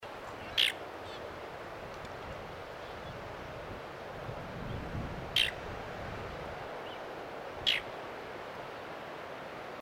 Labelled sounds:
Espanola Mockingbird (Mimus macdonaldi)
- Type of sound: soft song?
- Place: Espanola, Galapagos, Ecuador
- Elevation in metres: 25
- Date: 2008-07-27 18:05
- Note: Given from an elevated perch. Different individual from XC24271 & XC24272